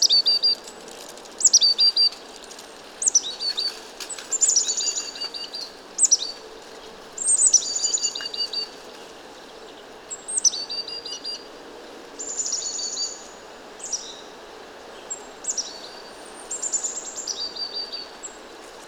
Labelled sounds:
Carolina Chickadee (Poecile carolinensis)
- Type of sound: call